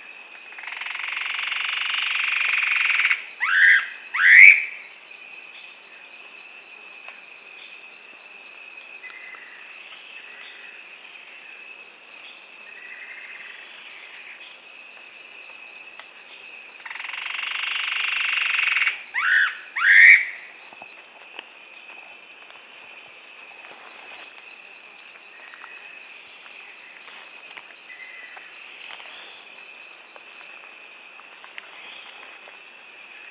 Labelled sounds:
Cryptic Treehunter (Cichlocolaptes mazarbarnetti)
- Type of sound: dawn song